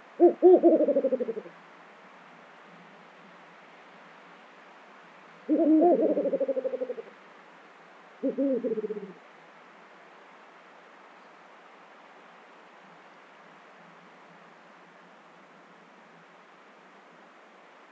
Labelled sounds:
Lesser Horned Owl (Bubo magellanicus)